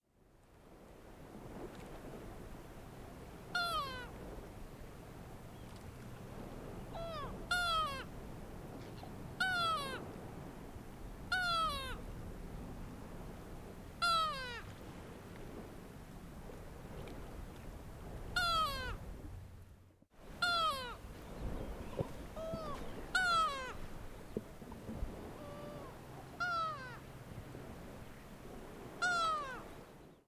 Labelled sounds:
Sooty Gull (Ichthyaetus hemprichii)
- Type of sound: call
- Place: Hilf - water treatment plant, Oman
- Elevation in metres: 10
- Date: 2016-09-12 07:00